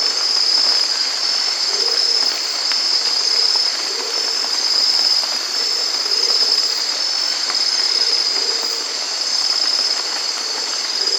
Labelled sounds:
Spectacled Owl (Pulsatrix perspicillata)
- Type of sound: begging call